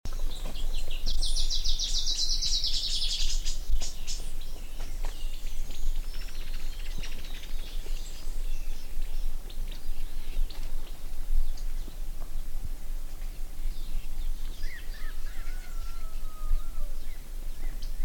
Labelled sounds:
Black-crested Warbler (Myiothlypis nigrocristata)